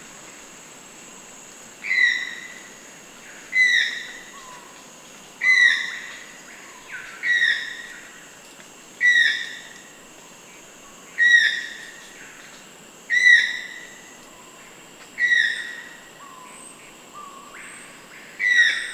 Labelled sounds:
Channel-billed Toucan (Ramphastos vitellinus)
- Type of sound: canto